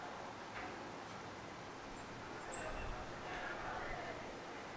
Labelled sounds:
European Robin (Erithacus rubecula)
- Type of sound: call
- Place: Valencia city, Comunidad Valenciana, Spain
- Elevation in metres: 10
- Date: 2020-03-29 21:46
- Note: Recorded in the city at night. Unedited